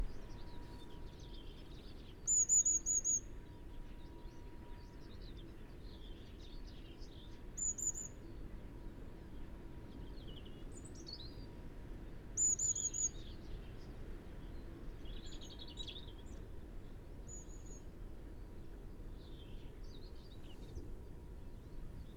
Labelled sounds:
Long-tailed Tit (Aegithalos caudatus)
- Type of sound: call
- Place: Ryedale District (near Weaverthorpe), North Yorkshire, England, United Kingdom
- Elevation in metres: 110
- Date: 2017-05-03 06:33